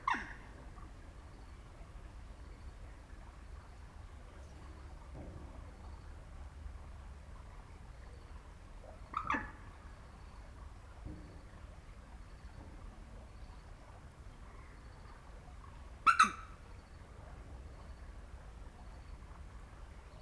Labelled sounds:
Common Moorhen (Gallinula chloropus)
- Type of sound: call